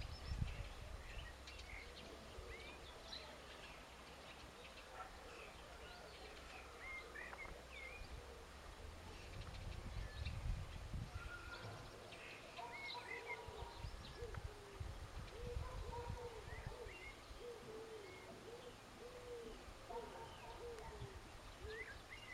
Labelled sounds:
Common Wood Pigeon (Columba palumbus)
- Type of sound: song